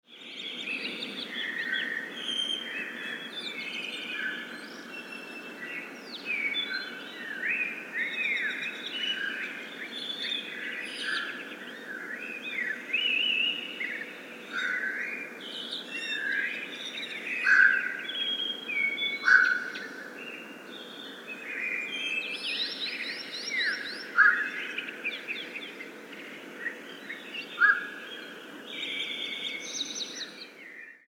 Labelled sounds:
Black-crowned Night Heron (Nycticorax nycticorax)
- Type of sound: flight call
- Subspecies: nycticorax
- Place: Tianlin Community, Shanghai, China
- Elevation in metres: 10
- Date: 2021-05-02 06:00